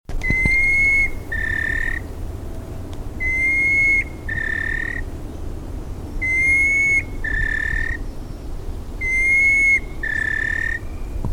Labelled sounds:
Muisca Antpitta (Grallaria rufula)
- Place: Cerros Orientales-Quebrada La Vieja, Colombia
- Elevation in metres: 2900
- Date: 2000-05-16